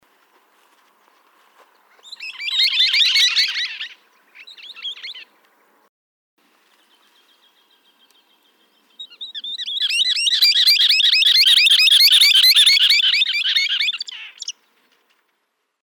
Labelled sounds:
Scimitar-billed Woodcreeper (Drymornis bridgesii)
- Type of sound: duet, song
- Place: Barra do Quaraí, Brazil
- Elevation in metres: 50
- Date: 2004-08-27 10:45
- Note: Espinilho parkland. Two cuts of a pair, after playback